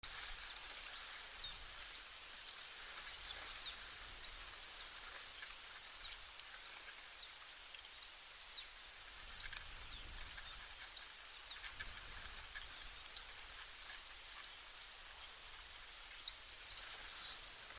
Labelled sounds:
Montagu's Harrier (Circus pygargus)
- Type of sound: call
- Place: bollullos par del condado, huelva, andalucía, Spain
- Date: 2016-06-25